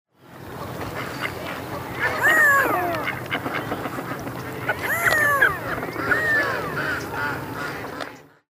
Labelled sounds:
Redhead (Aythya americana)
- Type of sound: call
- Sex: male
- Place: Lake Murray, San Diego County, California, United States
- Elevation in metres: 170
- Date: 2017-01-02 10:15
- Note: dozen Redheads present, I assume the fainter calls are Redhead also but I'm not sure, multiple duck species present